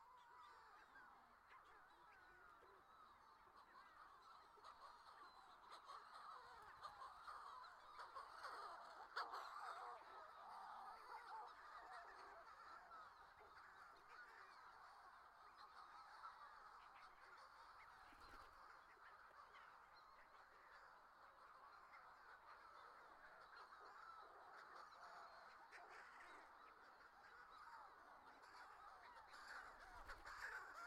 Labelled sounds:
Manx Shearwater (Puffinus puffinus)
- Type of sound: call